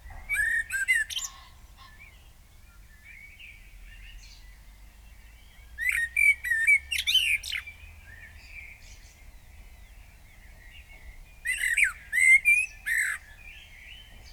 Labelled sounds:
Common Blackbird (Turdus merula)
- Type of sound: song